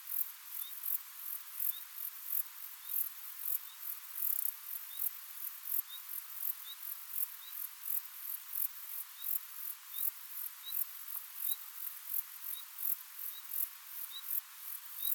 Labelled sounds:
Common Nightingale (Luscinia megarhynchos)